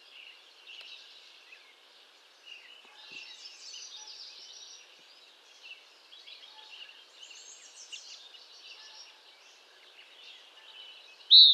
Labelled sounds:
Western Wood Pewee (Contopus sordidulus)